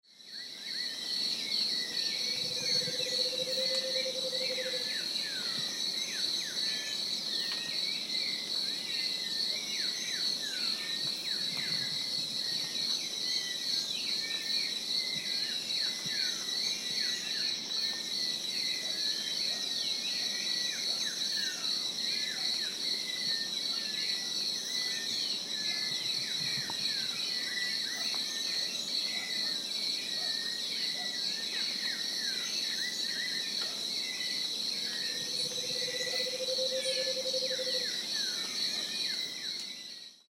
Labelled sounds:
Scaled Antpitta (Grallaria guatimalensis)
- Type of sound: song
- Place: Zumba, Zamora Chinchipe, Ecuador
- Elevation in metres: 1500
- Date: 2016-10-08 05:45